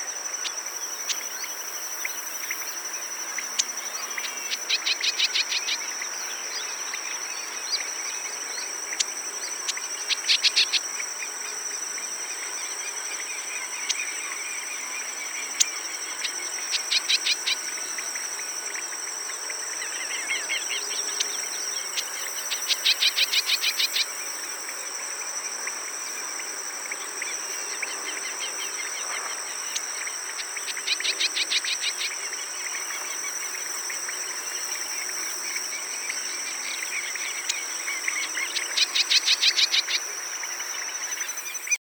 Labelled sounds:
Lesser Grass Finch (Emberizoides ypiranganus)
- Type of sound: song